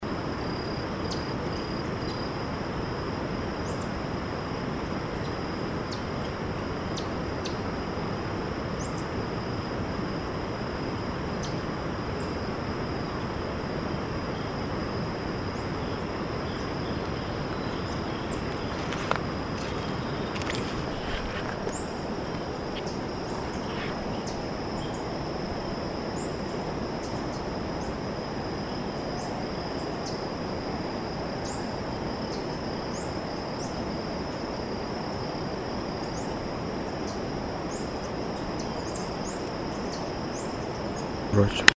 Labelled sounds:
Paradise Tanager (Tangara chilensis)
- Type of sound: song
- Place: San Pedro (i.e. Cock of the Rock Lodge), Manu Road (1500-1700), Peru
- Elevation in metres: 1200
- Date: 2011-11-11 08:00